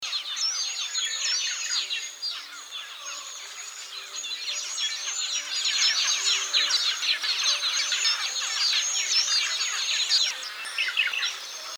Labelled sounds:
Taveta Weaver (Ploceus castaneiceps)
- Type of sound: song
- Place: Lake Duluti, Arusha, Arusha Region, Tanzania
- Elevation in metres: 1300
- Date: 2017-11-10 15:08